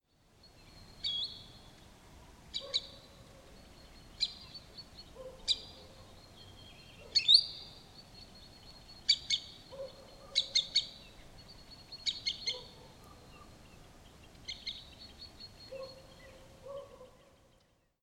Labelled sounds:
Green Sandpiper (Tringa ochropus)
- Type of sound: flight call, song
- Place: Skärjavan, Rönnholm, Nordmaling Municipality, Västerbottens län, Sweden
- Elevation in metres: 10
- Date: 2021-04-24 06:00